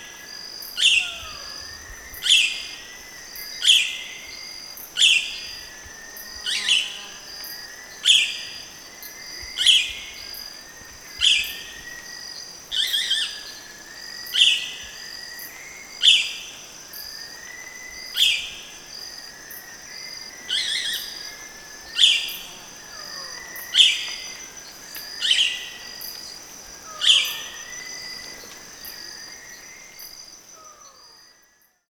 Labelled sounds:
Boat-billed Flycatcher (Megarynchus pitangua)
- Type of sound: Song